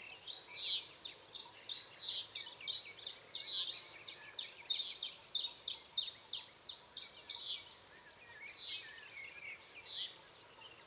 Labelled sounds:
Common Chiffchaff (Phylloscopus collybita)
- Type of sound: song